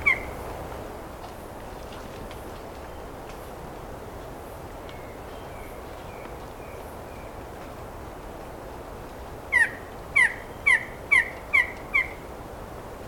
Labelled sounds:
Uniform Antshrike (Thamnophilus unicolor)